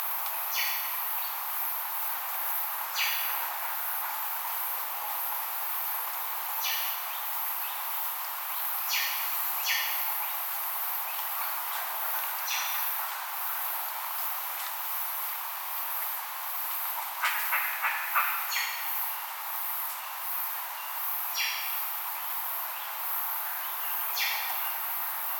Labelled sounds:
Common Square-tailed Drongo (Dicrurus ludwigii)
- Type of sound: call
- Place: Vikongwa camp and general area, Ndundulu, Udzungwa Mts, Tanzania
- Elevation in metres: 1380
- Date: 2018-11-01 10:04